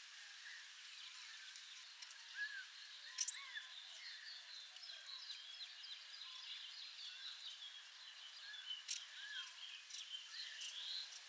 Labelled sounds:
Broad-billed Hummingbird (Cynanthus latirostris)
- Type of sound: call